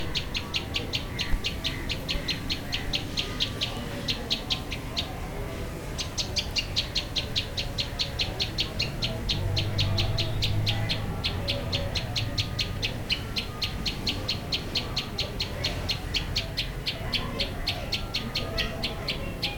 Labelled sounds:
Common Tailorbird (Orthotomus sutorius)
- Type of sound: "chi" call, call
- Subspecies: sutorius
- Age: adult
- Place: Palaiyoothu, Trincomalee, Eastern Province, Sri Lanka
- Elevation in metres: 20
- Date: 2021-10-17 17:10